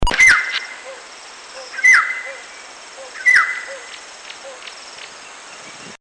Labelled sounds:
Black-headed Oriole (Oriolus larvatus)
- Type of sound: call
- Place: Mihingo Lodge, Lake Mburo NP, Uganda
- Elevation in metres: 1322
- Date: 2010-03-30 14:30
- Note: 3rd of 3 different calls recorded